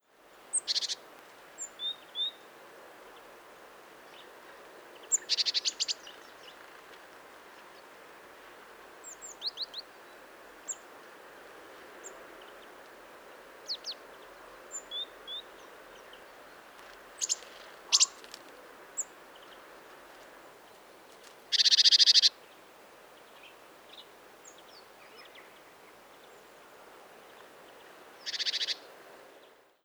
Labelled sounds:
Great Tit (Parus major)
- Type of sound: alarm call, call
- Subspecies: major
- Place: Tartu, Tartu City, Tartu maakond, Estonia
- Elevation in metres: 70
- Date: 2021-01-03 09:00
- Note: Various calls - churrs, high calls, alarm calls. HPF